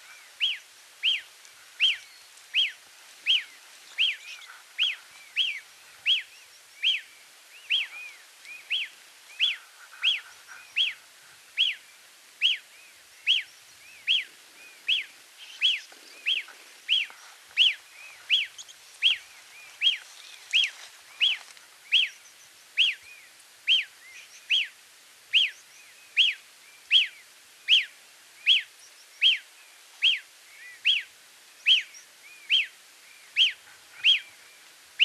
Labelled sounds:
Chilean Elaenia (Elaenia chilensis)